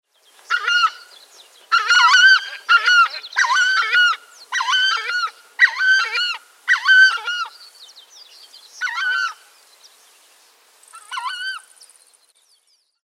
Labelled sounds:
Southern Screamer (Chauna torquata)
- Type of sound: call
- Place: Saladillo-Ruta 63, Buenos Aires, Argentina
- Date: 2006-01-31